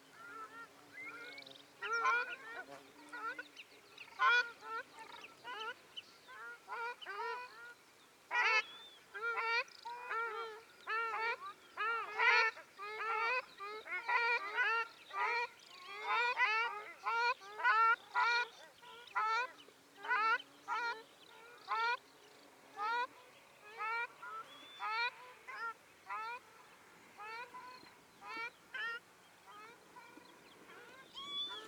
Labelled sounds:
Ruddy Shelduck (Tadorna ferruginea)